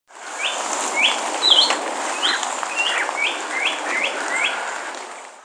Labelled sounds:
Yellow Oriole (Icterus nigrogularis)
- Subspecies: nigrogularis
- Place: Paso La Torre, Yumbo, Valle del Cauca, Colombia
- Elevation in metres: 950
- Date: 2020-11-27 10:30